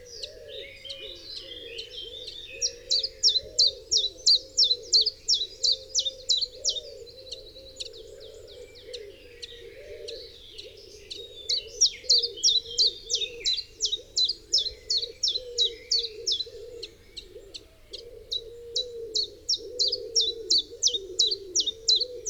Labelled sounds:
Common Chiffchaff (Phylloscopus collybita)
- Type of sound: song